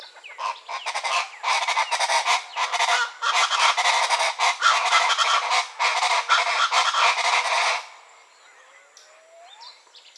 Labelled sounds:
Colombian Chachalaca (Ortalis columbiana)
- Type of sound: song
- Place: Mana Dulce, Cundinamarca, Colombia
- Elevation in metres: 380
- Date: 2020-03-21 06:00